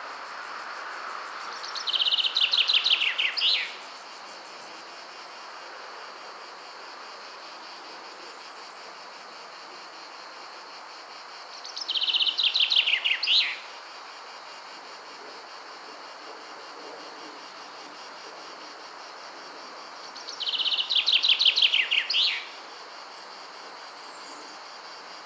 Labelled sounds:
Common Chaffinch (Fringilla coelebs)
- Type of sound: song